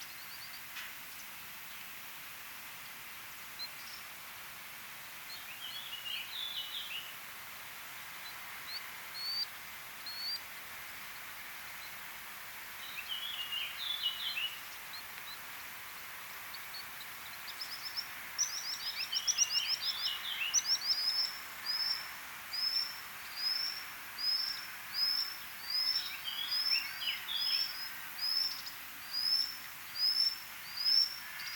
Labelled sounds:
Common Sandpiper (Actitis hypoleucos)